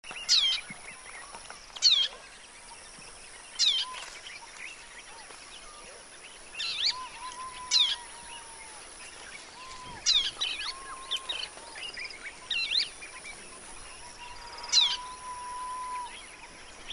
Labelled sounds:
Green-headed Sunbird (Cyanomitra verticalis)
- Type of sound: call
- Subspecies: viridisplendens
- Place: potato farmlands NW of Lk Mburo NP, Uganda
- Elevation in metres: 1320
- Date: 2015-09-12 12:45
- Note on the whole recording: The call in question can be transcribed as "cheh-weep" with first syllable rather nasal. One other unidentified sunbird species in there, nopw identified as Bronzy Sunbird Nectarinia kilimensis